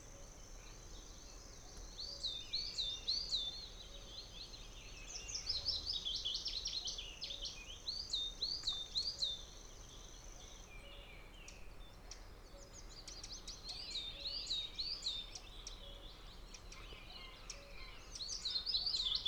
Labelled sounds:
Common Grasshopper Warbler (Locustella naevia)
- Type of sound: song